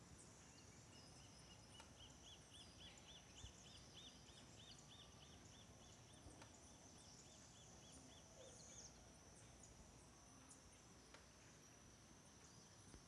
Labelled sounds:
Roadside Hawk (Rupornis magnirostris)
- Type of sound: song
- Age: adult
- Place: Pereira, Pereira, Risaralda, Colombia
- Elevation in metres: 1400
- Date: 2020-04-16 08:57